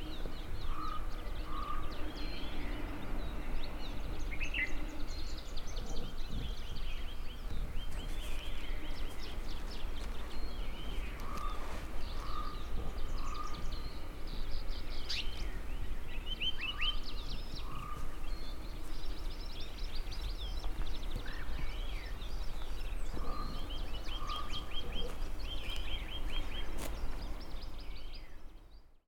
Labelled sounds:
African Paradise Flycatcher (Terpsiphone viridis)